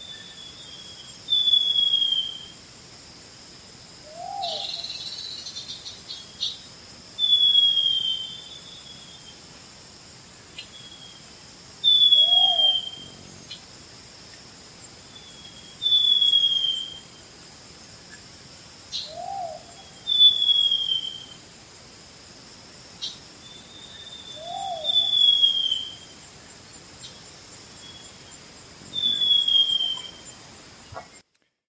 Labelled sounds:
Collared Gnatwren (Microbates collaris)
- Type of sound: song